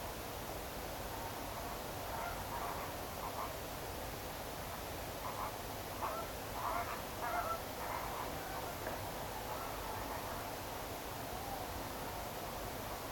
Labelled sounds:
Greater Flamingo (Phoenicopterus roseus)
- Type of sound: nocturnal flight call
- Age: adult
- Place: Rda. Sant Ramon - Miquel (near Sant Boi de Llobregat), Barcelona, Catalunya, Spain
- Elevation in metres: 30
- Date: 2020-04-09 05:30
- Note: Grabación obtenida mediante grabación nocturna (Nocmig) Población urbana del área metropolitana de Barcelona. Grabadora Olympus LS-P4 sin parábola ni micros externos